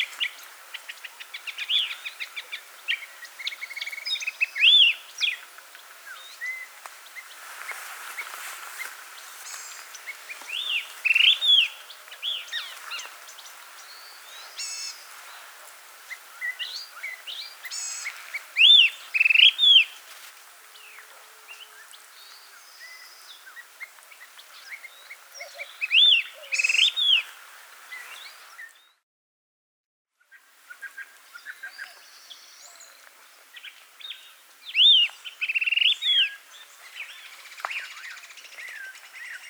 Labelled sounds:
Pileated Flycatcher (Xenotriccus mexicanus)
- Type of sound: song